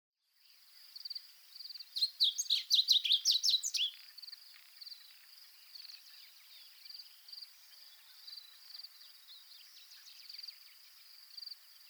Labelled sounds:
Varied Bunting (Passerina versicolor)
- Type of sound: song
- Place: Proctor parking and trailhead, Madera Canyon, Arizona, United States
- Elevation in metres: 1300
- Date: 2012-07-24 16:24